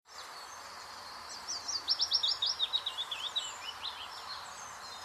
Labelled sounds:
Willow Warbler (Phylloscopus trochilus)
- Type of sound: song
- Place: Genneper Parken, Eindhoven, Noord-Brabant, Netherlands
- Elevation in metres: 20
- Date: 2019-04-21 09:13